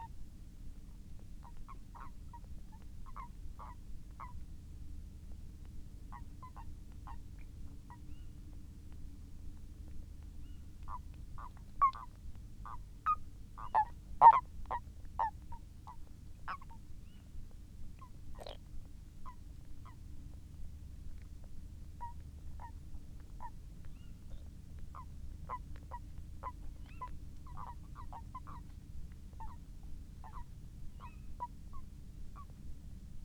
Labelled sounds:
Common Toad (Bufo bufo)
- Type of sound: advertisement call